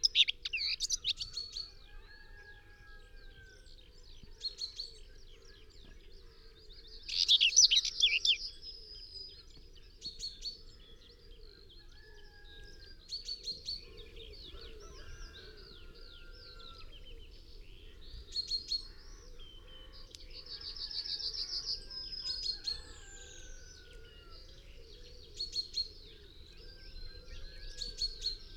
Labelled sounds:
Common Whitethroat (Curruca communis)
- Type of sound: song